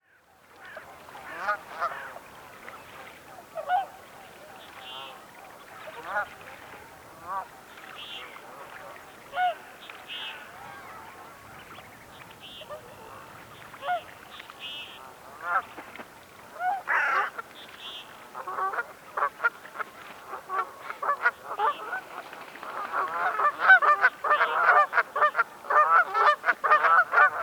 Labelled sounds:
Canada Goose (Branta canadensis)
- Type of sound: call
- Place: Kallvik, Helsinki, Uusimaa, Finland
- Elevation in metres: 0
- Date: 2022-03-20 06:55